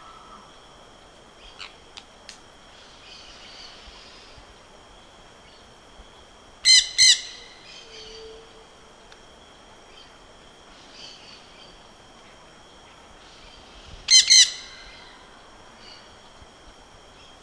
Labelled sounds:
Jandaya Parakeet (Aratinga jandaya)
- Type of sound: call